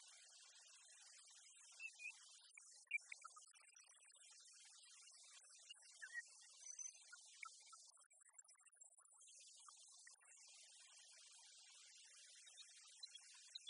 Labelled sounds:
Thrush Nightingale (Luscinia luscinia)
- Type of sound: song
- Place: Turaŭ, Zhytkavichy District, Gomel Region, Belarus
- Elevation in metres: 120
- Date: 2018-05-01 21:00